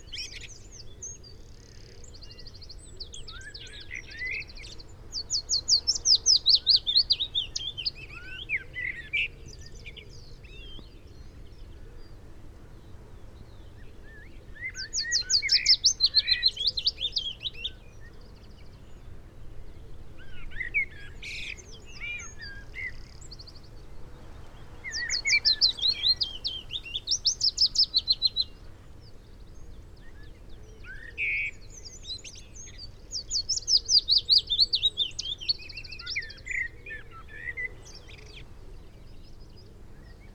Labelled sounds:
Willow Warbler (Phylloscopus trochilus)
- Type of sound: song